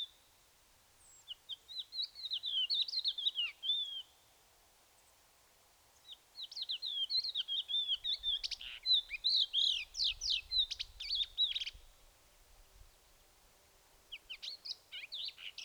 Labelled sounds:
Thekla's Lark (Galerida theklae)
- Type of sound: song